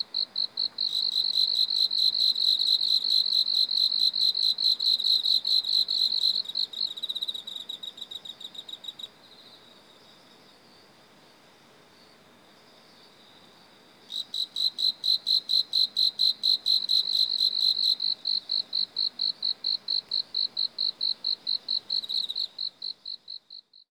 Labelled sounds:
Japanese burrowing cricket (Velarifictorus micado)
- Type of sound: calling song